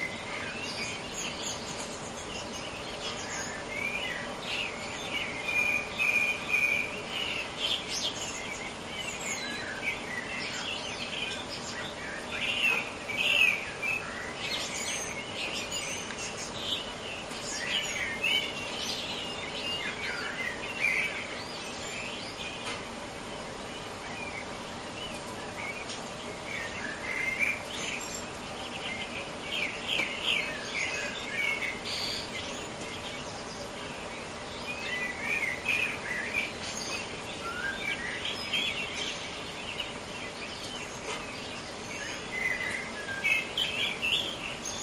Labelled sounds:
Song Thrush (Turdus philomelos)
- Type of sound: song